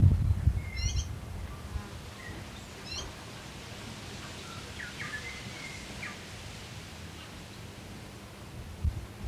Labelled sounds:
Silvereye (Zosterops lateralis)
- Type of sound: call
- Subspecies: lateralis
- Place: Ulva I., Stewart Island, New Zealand
- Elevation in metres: 20
- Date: 2010-02-16 13:30